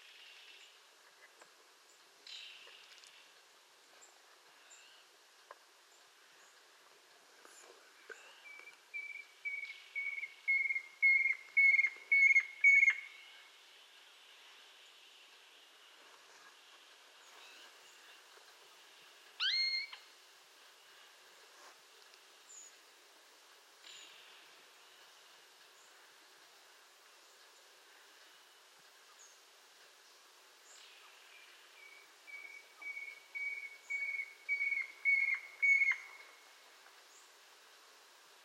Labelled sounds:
Eared Quetzal (Euptilotis neoxenus)